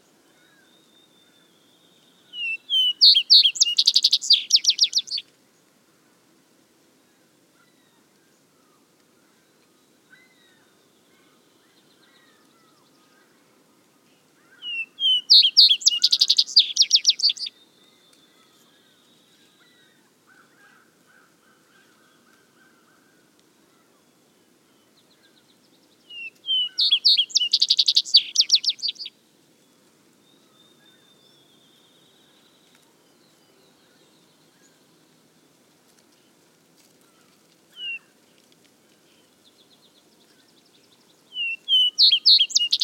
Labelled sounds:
Vesper Sparrow (Pooecetes gramineus)
- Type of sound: song